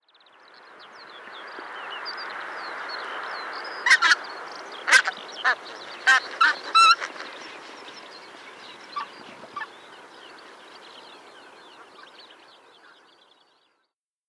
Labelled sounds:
Greater White-fronted Goose (Anser albifrons)
- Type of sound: call, flight call
- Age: adult
- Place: Hjälstaviken, Sweden
- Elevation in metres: 0
- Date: 2021-03-27 10:30
- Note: Single adult bird flying right over my head